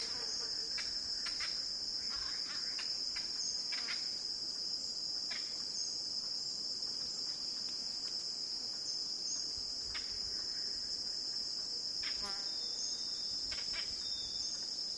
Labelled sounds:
Swamp Palm Bulbul (Thescelocichla leucopleura)
- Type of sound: call
- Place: Parc National du Banco, Ivory Coast
- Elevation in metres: 30
- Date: 2016-02-19 09:00